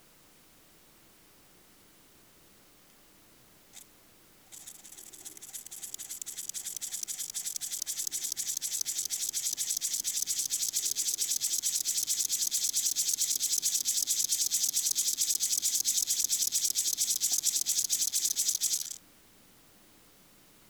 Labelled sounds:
Chorthippus apricarius
- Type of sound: calling song
- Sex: male
- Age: adult
- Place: Wijlre, Wrakelberg, Netherlands
- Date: 1992-08-22
- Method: studio recording
- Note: op 0.08